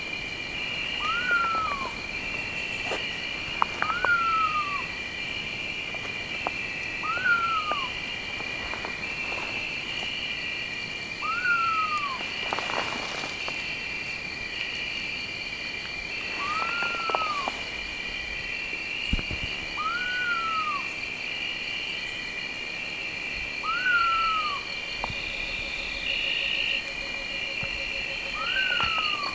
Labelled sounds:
Cinnamon Screech Owl (Megascops petersoni)
- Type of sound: call, song
- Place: Canaan - Ratachal 1, Peru
- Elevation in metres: 2100
- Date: 2022-07-06 19:30